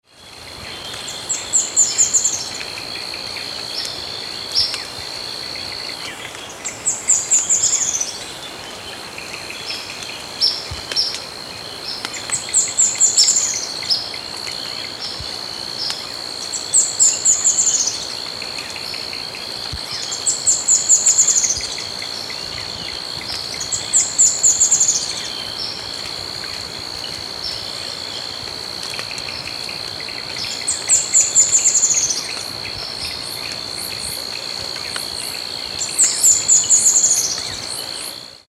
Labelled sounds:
Red-faced Spinetail (Cranioleuca erythrops)
- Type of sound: dawn song
- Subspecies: erythrops
- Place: Pichincha: ridge between Río Mindo and Río Nambillo, 3 km SE Mindo, Ecuador
- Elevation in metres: 1600
- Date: 1995-12-04 05:45